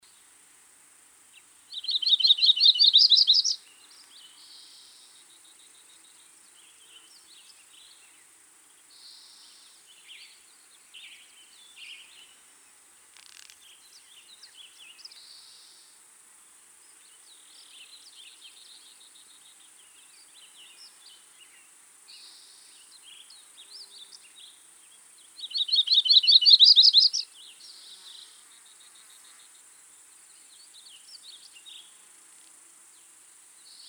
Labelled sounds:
Myrtle Warbler (Setophaga coronata)
- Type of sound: song
- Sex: male
- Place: Antelope Valley, Sierra County, California, United States
- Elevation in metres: 1500
- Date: 2000-06-15 08:35
- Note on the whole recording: moving between scattered conifers on edge of burnt area - 6-7m up